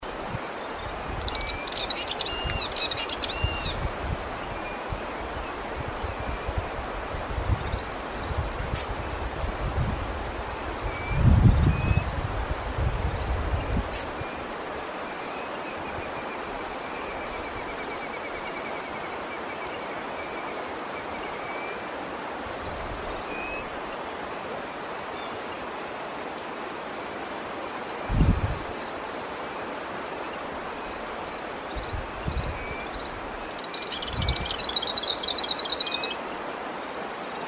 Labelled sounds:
Scarlet-bellied Mountain Tanager (Anisognathus igniventris)
- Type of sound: song
- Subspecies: erythrotus
- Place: Ecuador Parque Nacional Cayambe Coca - Laguna San Marcos, Ecuador
- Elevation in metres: 3400
- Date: 2012-08-15 06:00